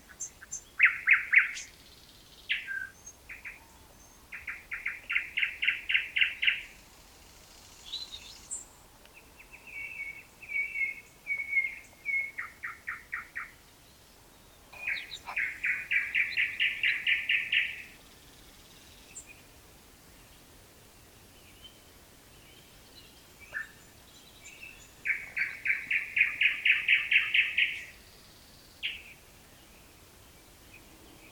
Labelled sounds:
Thrush Nightingale (Luscinia luscinia)
- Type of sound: song